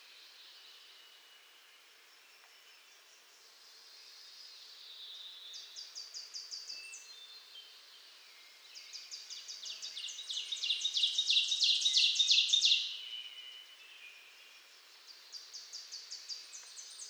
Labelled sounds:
Ovenbird (Seiurus aurocapilla)
- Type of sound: song